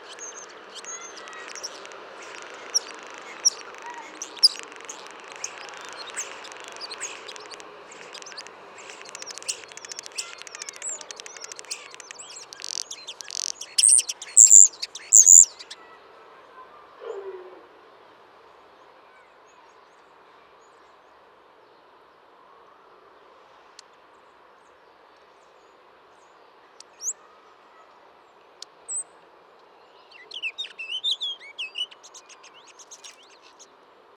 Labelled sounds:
Spotless Starling (Sturnus unicolor)
- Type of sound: song